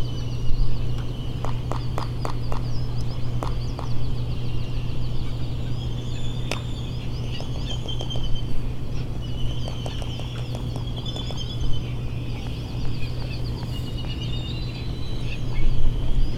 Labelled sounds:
Laysan Albatross (Phoebastria immutabilis)